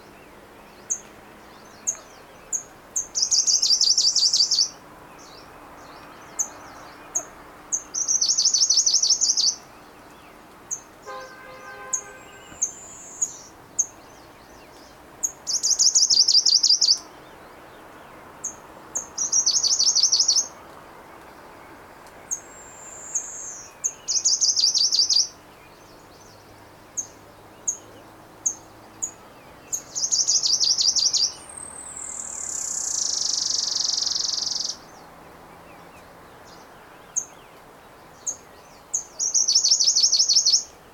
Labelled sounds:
Buff-barred Warbler (Phylloscopus pulcher)
- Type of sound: song